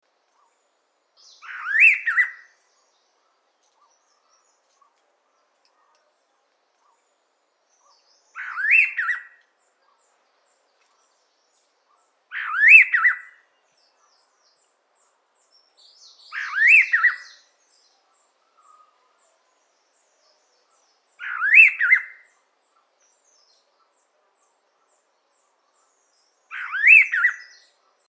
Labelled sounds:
Silver-eared Laughingthrush (Trochalopteron melanostigma)
- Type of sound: song
- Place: Doi Inthanon National Park, Thailand
- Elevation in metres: 1700
- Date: 2012-03-25